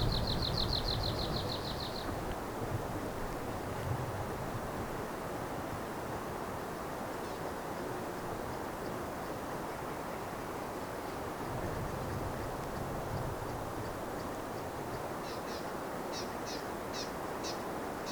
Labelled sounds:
Arctic Warbler (Phylloscopus borealis)
- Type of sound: song